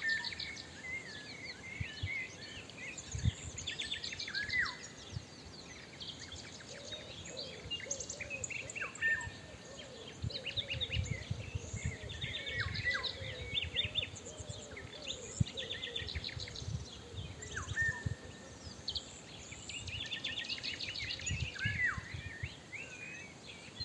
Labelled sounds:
Eurasian Golden Oriole (Oriolus oriolus)
- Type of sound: song